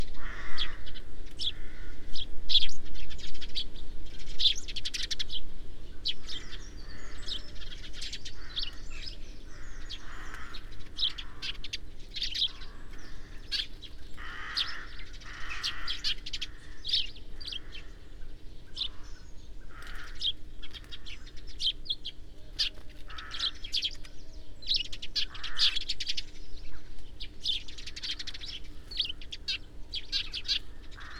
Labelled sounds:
Eurasian Tree Sparrow (Passer montanus)
- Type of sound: call
- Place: Ryedale District (near Helperthorpe), North Yorkshire, England, United Kingdom
- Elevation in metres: 80
- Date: 2016-11-27 07:46